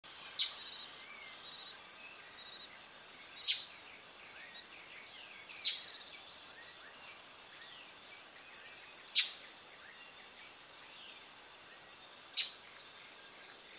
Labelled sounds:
Tropical Mockingbird (Mimus gilvus)
- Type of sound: call
- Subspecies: gracilis
- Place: Copán, Honduras
- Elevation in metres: 460
- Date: 2015-05-09 08:30
- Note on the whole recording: Two individuals in the recording. The one on the foreground emitting "chek" calls, a second individual (and perhaps a thrid one?) heard singing in the background